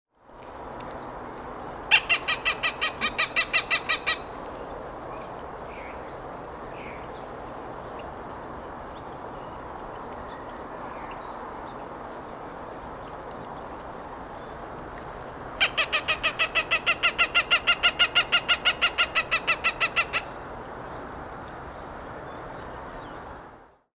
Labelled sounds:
Cooper's Hawk (Accipiter cooperii)
- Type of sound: call
- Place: Bird and Butterfly Garden, Tijuana River Valley Regional Park, San Diego Co, California, United States
- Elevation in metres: 10
- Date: 2019-10-01 08:06